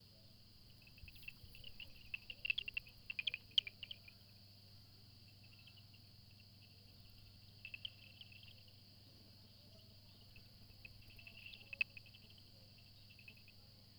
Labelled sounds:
Soprano Pipistrelle (Pipistrellus pygmaeus)
- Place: Harwood Dale, North Yorkshire, England, United Kingdom
- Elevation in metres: 90
- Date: 2023-05-15 21:15